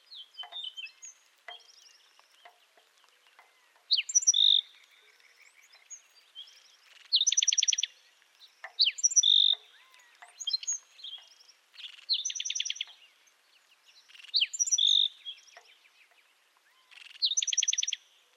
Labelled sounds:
Black-throated Sparrow (Amphispiza bilineata)
- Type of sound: song